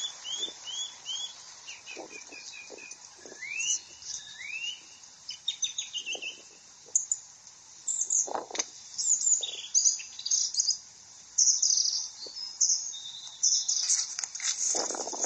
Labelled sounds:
Song Thrush (Turdus philomelos)
- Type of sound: song